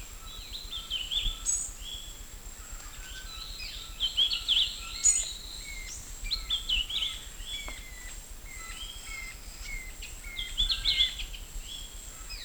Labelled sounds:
Dusky-capped Greenlet (Pachysylvia hypoxantha)
- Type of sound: song